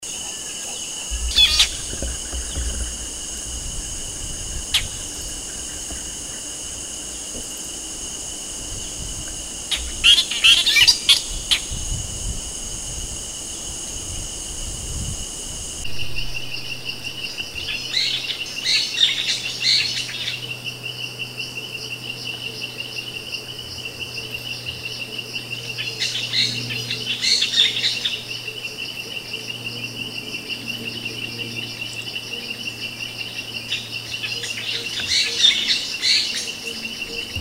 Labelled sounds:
Fanti Drongo (Dicrurus atactus)
- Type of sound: song
- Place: Kakum National Park, Ghana
- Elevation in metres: 100
- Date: 2010-03-02
- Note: Two different birds recorded from the Canopy Walkway